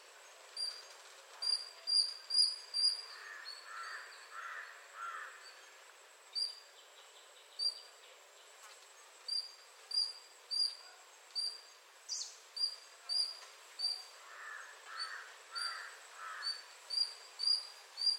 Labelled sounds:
Greenish Warbler (Phylloscopus trochiloides)
- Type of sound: song